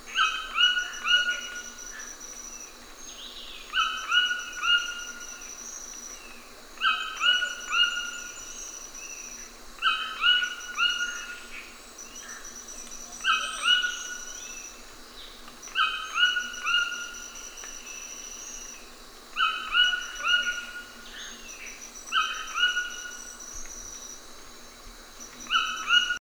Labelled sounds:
White-throated Toucan (Ramphastos tucanus)
- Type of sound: song